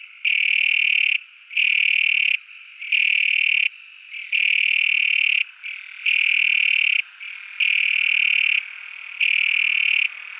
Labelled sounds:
Texas Toad (Anaxyrus speciosus)
- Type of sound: advertisement call
- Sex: male
- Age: adult
- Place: Karnes City, Karnes County, Texas, United States
- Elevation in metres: 80
- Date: 2012-03-31 01:00
- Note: This Texas Toad was calling from a gravel lined parking area for fracking trucks. It had obviously previously been a temporary wetland that was destroyed to make a parking area